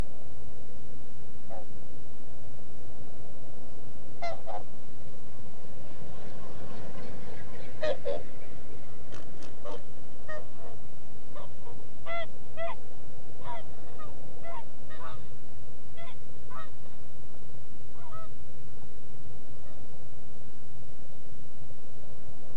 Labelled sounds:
Whooper Swan (Cygnus cygnus)
- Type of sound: nocturnal flight call
- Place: Tacumshane, Wexford, County Wexford, Ireland
- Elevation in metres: 0
- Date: 2021-12-17 00:00